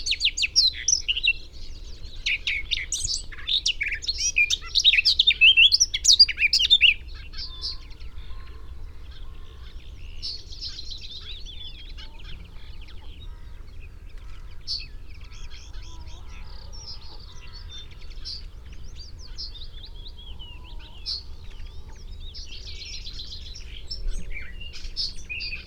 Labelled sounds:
Eurasian Blackcap (Sylvia atricapilla)
- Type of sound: song